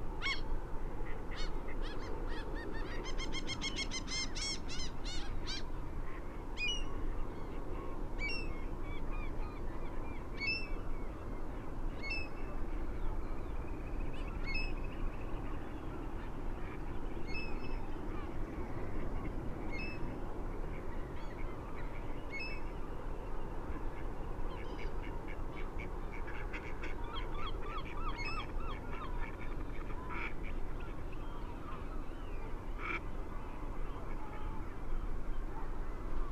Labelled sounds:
Common Gull (Larus canus)